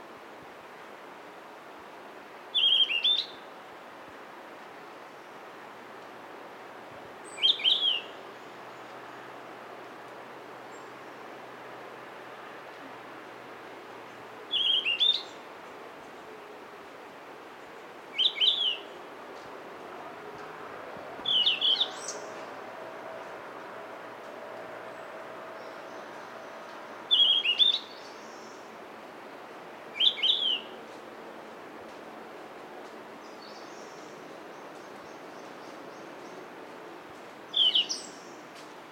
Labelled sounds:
Yellow-rumped Flycatcher (Ficedula zanthopygia)
- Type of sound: song
- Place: 관악산공원 (near Seoul), Seoul, South Korea
- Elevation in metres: 60
- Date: 2021-05-19 6:50